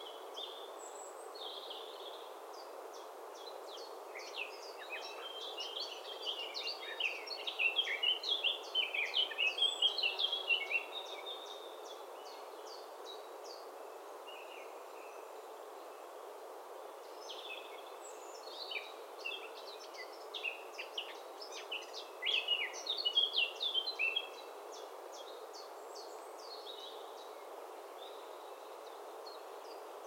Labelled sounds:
Eurasian Blackcap (Sylvia atricapilla)
- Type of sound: song